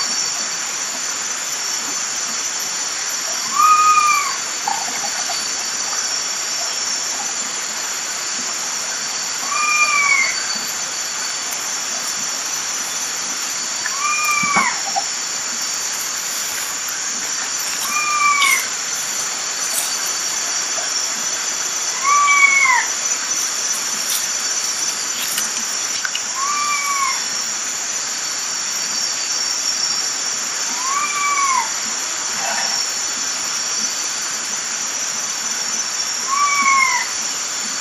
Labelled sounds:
Mottled Owl (Strix virgata)
- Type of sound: song